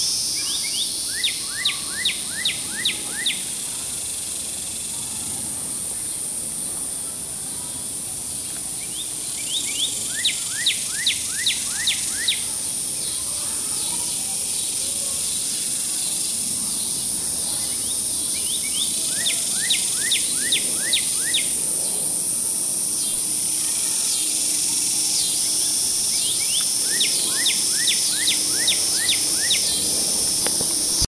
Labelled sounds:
Northern Cardinal (Cardinalis cardinalis)
- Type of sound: call